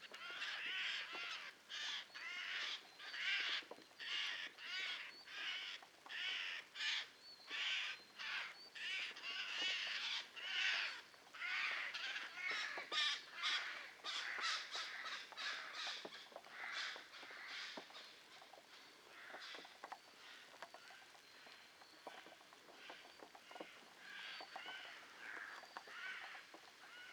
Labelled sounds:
Eurasian Jay (Garrulus glandarius)
- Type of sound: call